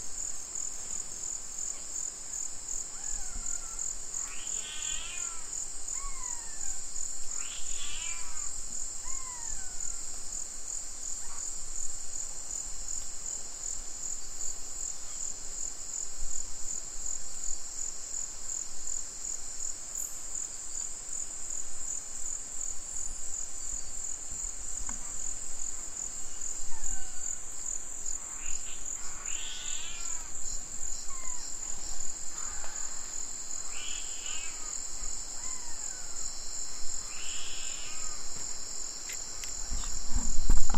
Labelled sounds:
Great Jacamar (Jacamerops aureus)
- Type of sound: call
- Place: Faro, Brazil